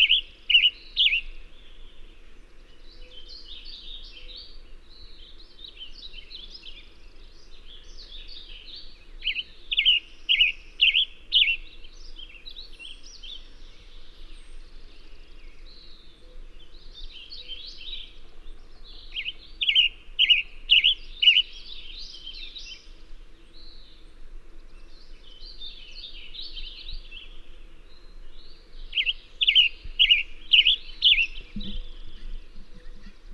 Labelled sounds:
Western Tanager (Piranga ludoviciana)
- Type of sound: song